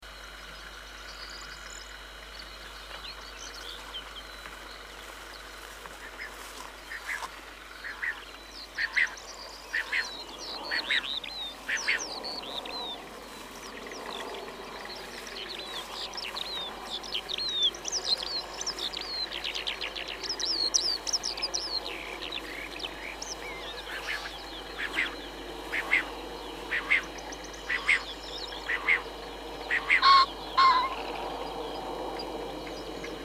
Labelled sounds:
Common Quail (Coturnix coturnix)
- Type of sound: song
- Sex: female
- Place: Sielce, Poland
- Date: 2012-05-10 08:40
- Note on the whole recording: song to female - probably - two birds -male and female flushed by tractor (noise of 400 kV powerline)